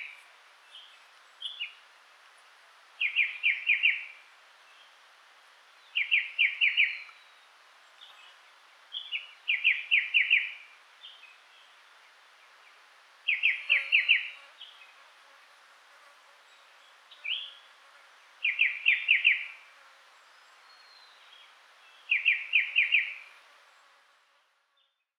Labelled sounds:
Blyth's Shrike-babbler (Pteruthius aeralatus)
- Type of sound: song